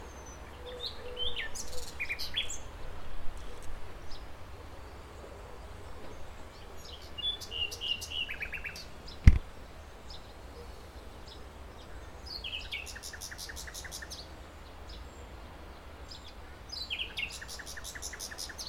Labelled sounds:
Common Nightingale (Luscinia megarhynchos)
- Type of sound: call, subsong
- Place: Baix Camp (near Cambrils), Tarragona, Catalunya, Spain
- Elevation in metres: 0
- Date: 2020-06-11 11:30